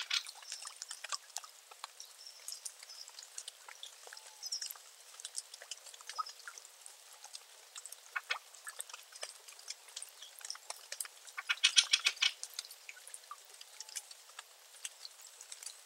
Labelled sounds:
Fieldfare (Turdus pilaris)
- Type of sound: call